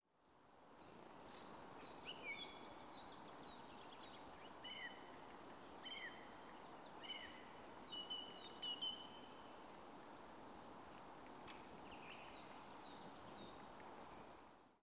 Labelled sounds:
Dunnock (Prunella modularis)
- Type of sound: call
- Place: Göfnerwald Süd, Bezirk Feldkirch, Vorarlberg, Austria
- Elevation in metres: 550
- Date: 2022-03-05 09:45